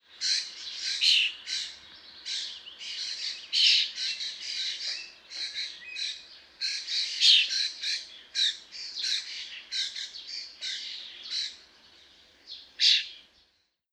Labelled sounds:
Common Starling (Sturnus vulgaris)
- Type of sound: call
- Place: Storavan, Stöcke, Umeå Municipality, Västerbottens län, Sweden
- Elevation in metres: 10
- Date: 2021-06-17 06:30